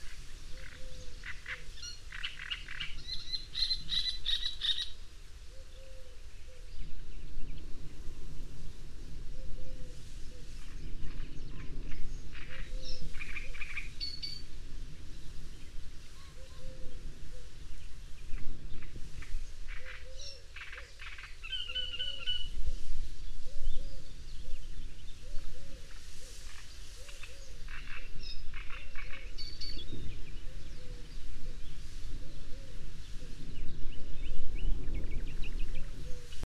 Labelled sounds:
Great Reed Warbler (Acrocephalus arundinaceus)
- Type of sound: song